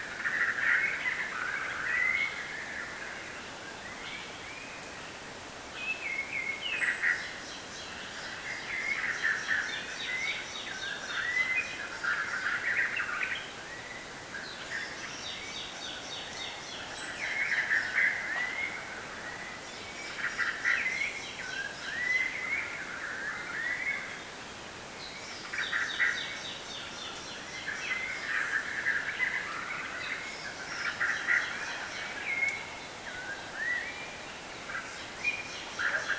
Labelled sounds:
Little Greenbul (Eurillas virens)
- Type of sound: song
- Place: Suni camp, Chita Forest, southern Udzungwa Scarp, Tanzania
- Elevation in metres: 1502
- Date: 2019-07-15 07:15